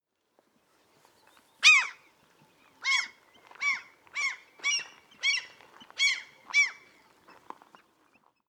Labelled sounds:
Common Gull (Larus canus)
- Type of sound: alarm call, call, flight call
- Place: Holm, Øksnes, Nordland, Norway
- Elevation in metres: 0
- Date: 2021-06-12 19:45